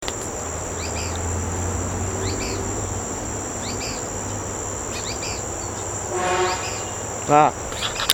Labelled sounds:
Pale-breasted Spinetail (Synallaxis albescens)
- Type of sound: song
- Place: Andes, Antioquia. Vereda Guaimaral, Colombia
- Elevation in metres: 1500
- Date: 2015-12-25 15:00